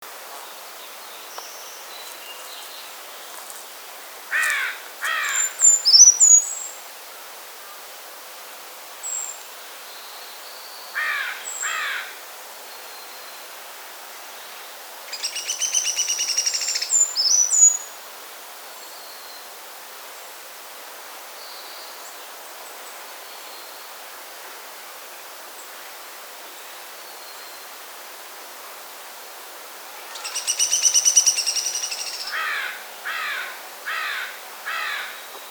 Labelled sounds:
Brown Creeper (Certhia americana)
- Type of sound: call, song
- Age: adult
- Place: Kelley Point Park, North Portland, Multnomah County, Oregon, United States
- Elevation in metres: 10
- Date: 2020-04-10 13:11